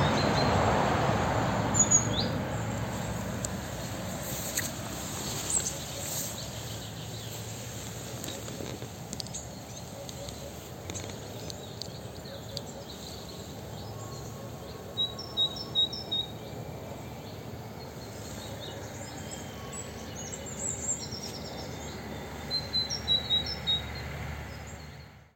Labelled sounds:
Great Tit (Parus major)